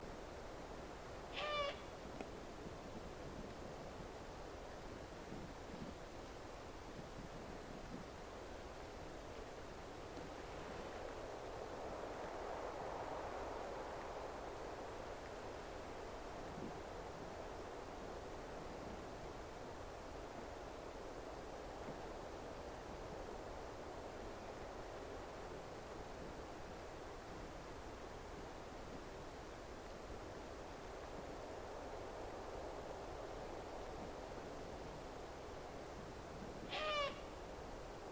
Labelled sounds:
Great Horned Owl (Bubo virginianus)
- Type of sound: call
- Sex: female
- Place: Red Box Gap, San Gabriel Mountains, Los Angeles County, California, United States
- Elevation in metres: 1400
- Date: 2013-02-18 20:38
- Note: Natural vocalizations by a female great horned owl perched atop an electrical tower. Habitat: south-facing slope with chaparral and scattered oaks, bigcone Douglas firs, Coulter pines, incense cedars, and some exotics. Modifications to the file: cropped at both ends. Equipment: Olympus LS-10 with a Sennheiser MKE-400 short shotgun microphone